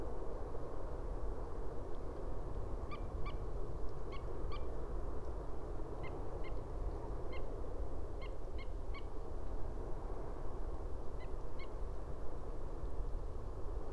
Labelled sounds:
Common Moorhen (Gallinula chloropus)
- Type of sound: call, flight call
- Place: Tacumshin Lake (East End), County Wexford, Ireland
- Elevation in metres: 0
- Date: 2023-01-29 04:30
- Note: Passing flight call